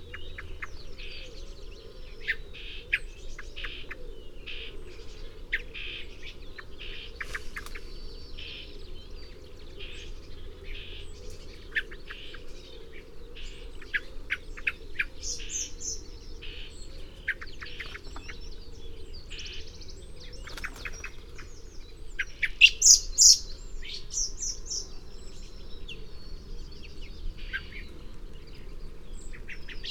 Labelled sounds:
Common Blackbird (Turdus merula)
- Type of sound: call